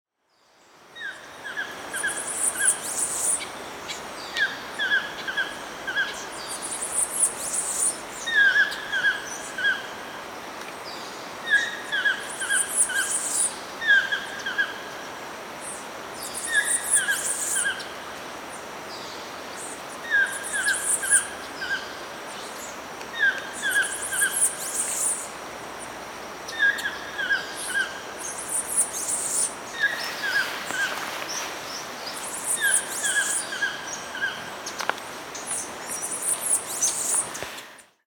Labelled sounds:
Bananaquit (Coereba flaveola)
- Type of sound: song
- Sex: female, male
- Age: adult
- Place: Arena Observatory Lodge, San Ramón, Alajuela Province, Costa Rica
- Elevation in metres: 750
- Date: 2021-11-21 8:38
- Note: Two birds foraging through a purple flowered bush singing